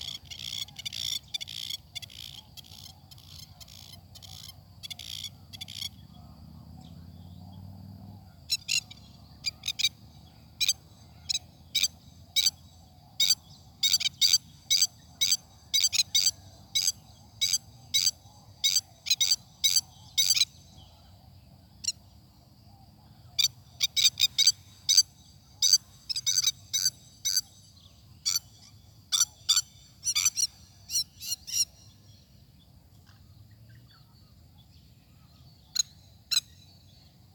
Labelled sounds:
Masked Lapwing (Vanellus miles)
- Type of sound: call